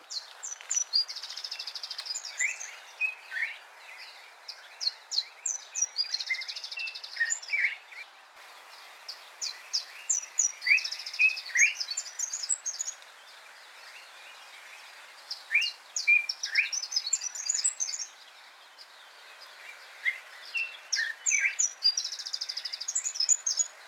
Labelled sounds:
Purple-banded Sunbird (Cinnyris bifasciatus)
- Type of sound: song
- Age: adult
- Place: Marracuene, Maputo, Mozambique
- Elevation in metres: 10
- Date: 2019-12-21 06:00
- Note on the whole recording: Bird heard calling in the dawn chorus from a tree in a campsite in mid summer